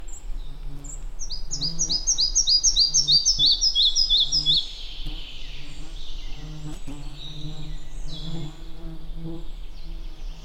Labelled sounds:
Red-breasted Flycatcher (Ficedula parva)
- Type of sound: song
- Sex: male
- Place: Gmina Komańcza, Sanok County, Województwo podkarpackie, Poland
- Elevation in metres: 650
- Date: 2018-05-26 09:00